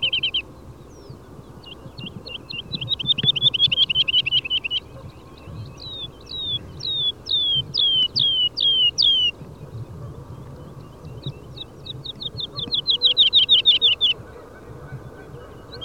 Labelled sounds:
Woodlark (Lullula arborea)
- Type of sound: song